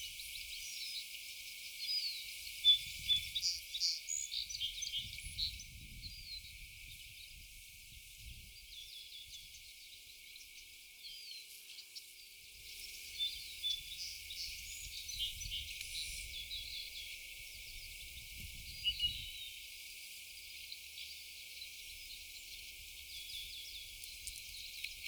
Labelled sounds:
Lesser Goldfinch (Spinus psaltria)
- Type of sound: song